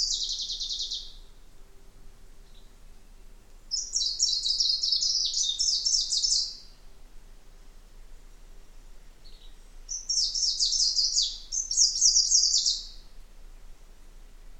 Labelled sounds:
Greenish Warbler (Phylloscopus trochiloides)
- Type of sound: song